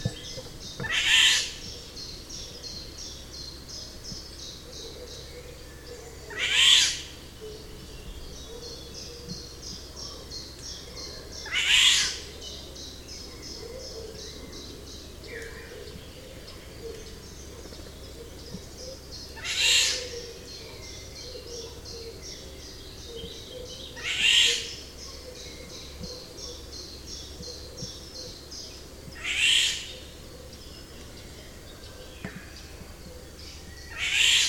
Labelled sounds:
Eurasian Golden Oriole (Oriolus oriolus)
- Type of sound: call
- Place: Hermeray, Yvelines, Île-de-France, France
- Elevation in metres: 130
- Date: 2020-06-04 12:30